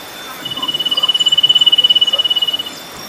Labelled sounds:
Spotted Nothura (Nothura maculosa)
- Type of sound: song
- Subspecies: cearensis
- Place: Sítio Pau Preto, Potengi-CE, Ceará, Brazil
- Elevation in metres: 550
- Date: 2019-01-06 16:26